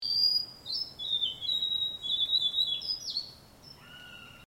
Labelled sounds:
White-browed Shortwing (Brachypteryx montana)
- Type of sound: song
- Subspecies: brunneiceps
- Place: Negros; Mt. Canlaon, Philippines
- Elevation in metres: 950
- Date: 2010-05-06
- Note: Previously published on AVoCet as AV10759. Certainty: 100%. ID determined by: seen well; dark blue form. GPS: estimate from Google Earth